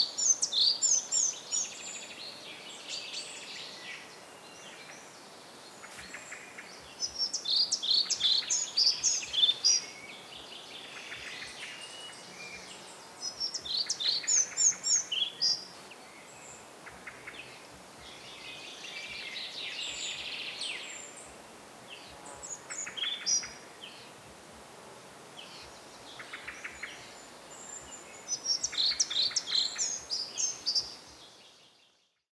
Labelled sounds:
Semicollared Flycatcher (Ficedula semitorquata)